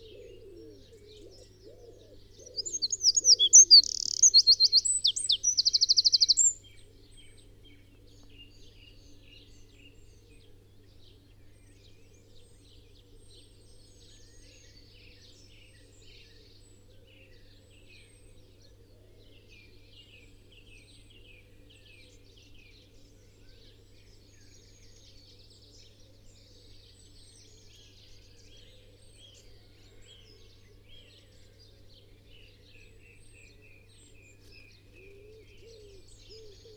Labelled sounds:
Eurasian Wren (Troglodytes troglodytes)
- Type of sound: song
- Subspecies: troglodytes
- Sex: male
- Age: adult
- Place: Ryedale District (nearHelperthorpe), North Yorkshire, England, United Kingdom
- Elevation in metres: 80
- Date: 2022-05-25 05:30